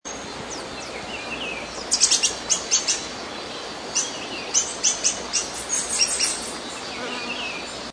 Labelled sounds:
Seven-colored Tanager (Tangara fastuosa)
- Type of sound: call
- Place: Mata do Xanguá 3, Us. Trapiche, Rio Formoso, Pernambuco, Brazil
- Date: 2006-12-16